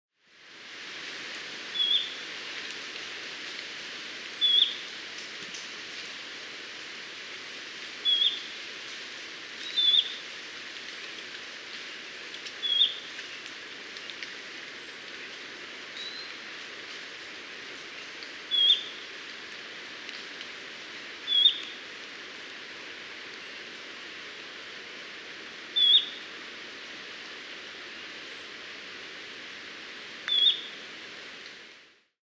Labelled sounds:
Mistletoe Tyrannulet (Zimmerius parvus)
- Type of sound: call
- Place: Pipeline road, Panama
- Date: 2015-02-25 10:00